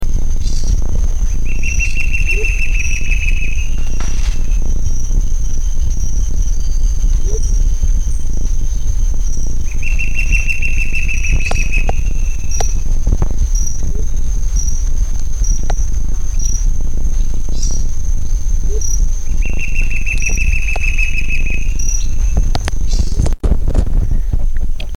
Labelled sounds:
Western Fire-eye (Pyriglena maura)
- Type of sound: song
- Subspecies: pacifica
- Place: Ayampe, Manabi, Ecuador
- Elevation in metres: 50
- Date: 2005-06-05 8:30